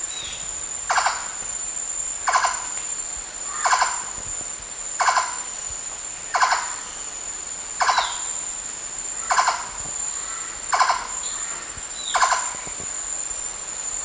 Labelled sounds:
Rufous-bellied Kookaburra (Dacelo gaudichaud)
- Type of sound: call
- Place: Waigeo Selatan, Kabupaten Raja Ampat, Papua Barat, Indonesia
- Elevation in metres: 110
- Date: 2017-10-12 07:00